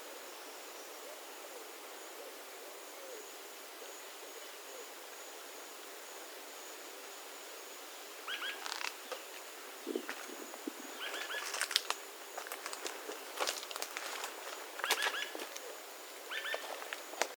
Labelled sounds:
Pied Plover (Hoploxypterus cayanus)
- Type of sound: song